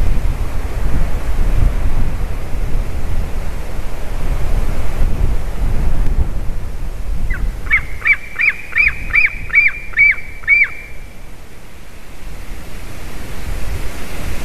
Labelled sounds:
White-tailed Eagle (Haliaeetus albicilla)